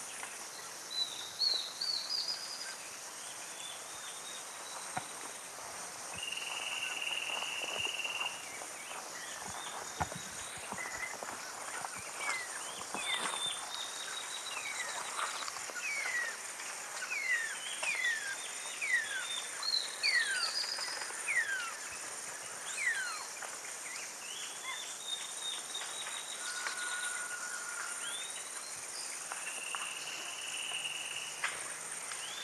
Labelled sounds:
Dot-winged Antwren (Microrhopias quixensis)
- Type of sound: song